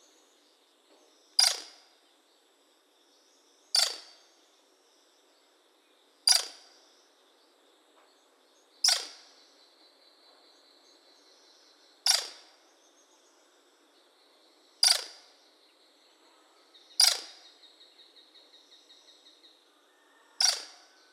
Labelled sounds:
Blue Coua (Coua caerulea)
- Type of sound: call